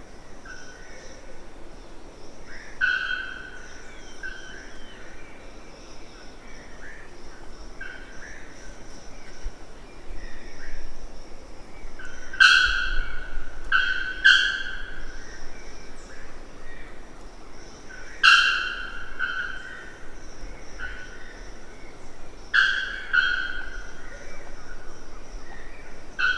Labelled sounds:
Bare-throated Bellbird (Procnias nudicollis)
- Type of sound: song